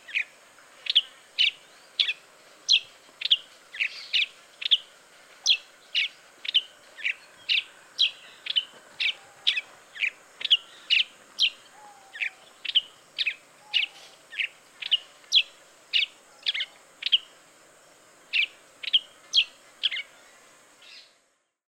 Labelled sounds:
Yellow-throated Sparrow (Gymnoris xanthocollis)
- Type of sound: song